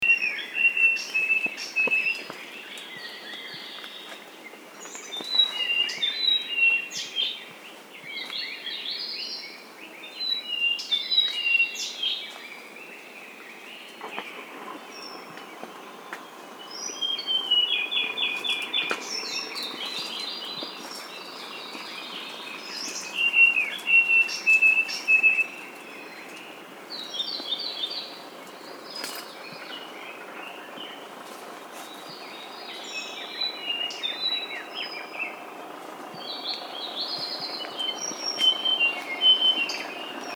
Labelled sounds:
Chinese Blue Flycatcher (Cyornis glaucicomans)
- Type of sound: song
- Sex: male
- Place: Laojunshan NP, Yibin, Sichuan, China
- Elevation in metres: 1000
- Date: 2013-05-22 09:00
- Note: Same male as on XC158190